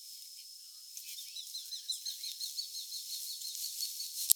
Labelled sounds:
Bat Falcon (Falco rufigularis)
- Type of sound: song
- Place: Sima de las Cotorras, Ocozocoautla de Espinosa, Chiapas, Mexico
- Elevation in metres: 850
- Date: 2017-10-28 18:40